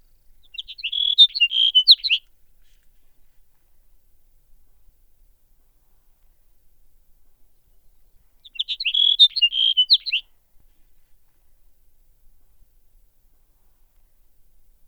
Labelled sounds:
Sagebrush Sparrow (Artemisiospiza nevadensis)
- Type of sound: song